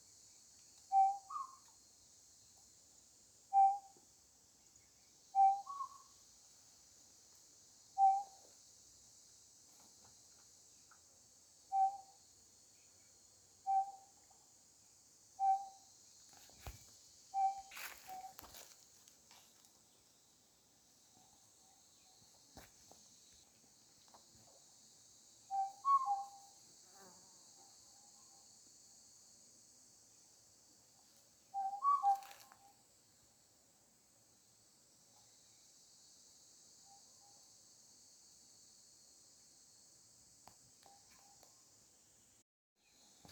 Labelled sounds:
Tropical Boubou (Laniarius major)
- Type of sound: call